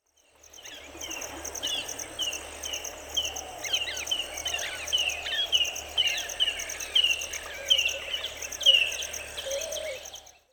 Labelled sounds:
White-throated Kingfisher (Halcyon smyrnensis)
- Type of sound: call
- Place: Chitwan (near Ratnanagar), Narayani, Central Region, Nepal
- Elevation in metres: 190
- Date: 2012-03-29 07:00